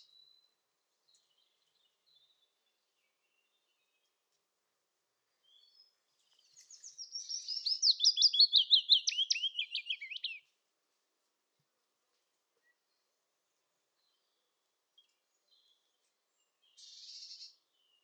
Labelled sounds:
Willow Warbler (Phylloscopus trochilus)
- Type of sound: song